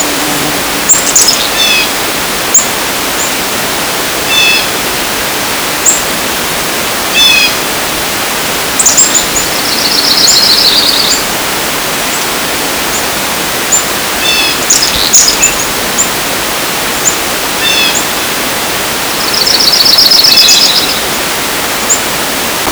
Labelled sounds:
Myrtle Warbler (Setophaga coronata)